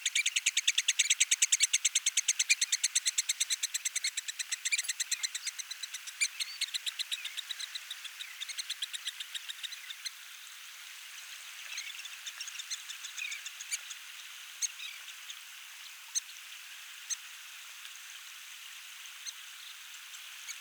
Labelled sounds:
American Oystercatcher (Haematopus palliatus)
- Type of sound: alarm call
- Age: adult
- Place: Topolobampo, Ahome, Sinaloa, Mexico
- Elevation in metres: 40
- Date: 2020-03-02 08:30